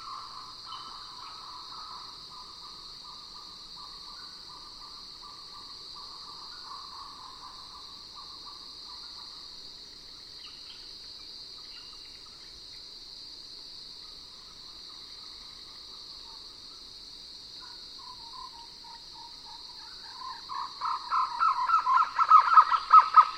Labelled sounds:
Jungle Owlet (Glaucidium radiatum)
- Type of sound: call